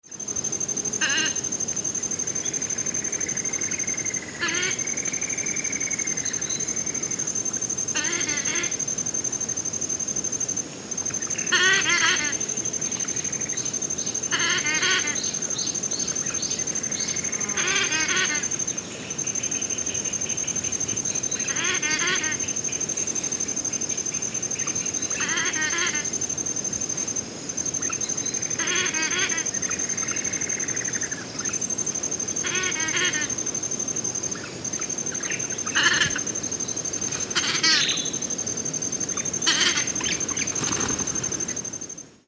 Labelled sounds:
Scaly-headed Parrot (Pionus maximiliani)
- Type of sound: begging call
- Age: juvenile
- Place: Jujuy: 1 km N PN Calilegua: Bananal, Argentina
- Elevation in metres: 600
- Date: 2000-02-20 17:00
- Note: Tape ref. (A 121-129)